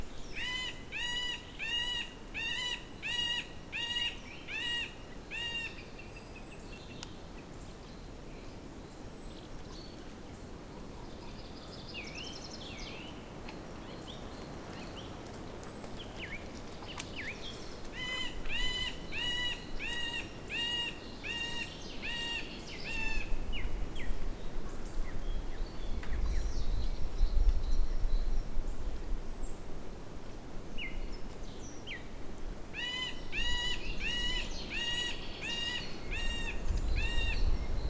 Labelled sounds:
Middle Spotted Woodpecker (Dendrocoptes medius)
- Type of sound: song
- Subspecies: medius
- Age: adult
- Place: Király-rét (near Szokolya), Vác District, Pest County, Hungary
- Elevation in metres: 320
- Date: 2013-04-14 11:30
- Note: Not modified. Mature oak woodland. Same bird as on XC871052